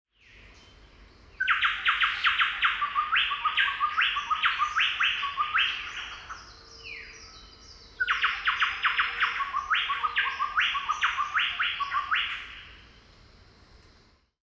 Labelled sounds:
Chowchilla (Orthonyx spaldingii)
- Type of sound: song
- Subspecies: spaldingii
- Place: Wooroonooran, Tablelands Regional, Queensland, Australia
- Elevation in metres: 700
- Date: 2020-01-18 08:00